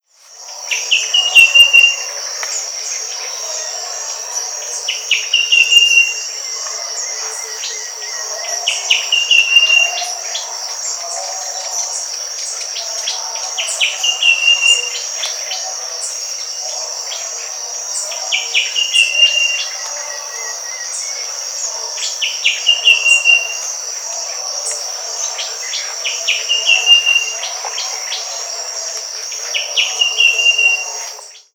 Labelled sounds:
Puvel's Illadopsis (Illadopsis puveli)
- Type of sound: song
- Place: Kakum NP (walkway), Ghana
- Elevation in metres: 220
- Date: 2014-04-15 06:45
- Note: Edge of secondary forest, west of the main entrance to the national park